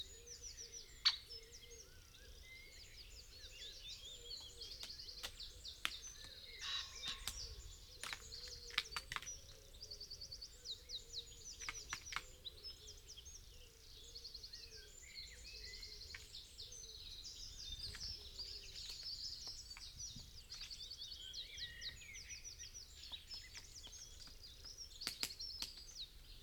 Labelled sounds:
Great Spotted Woodpecker (Dendrocopos major)
- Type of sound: call, flight call
- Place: Ryedale (near West Lutton), North Yorkshire, England, United Kingdom
- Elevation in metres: 100
- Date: 2010-04-25